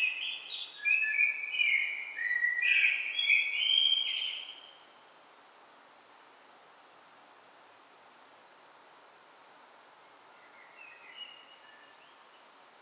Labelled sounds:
Common Blackbird (Turdus merula)
- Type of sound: song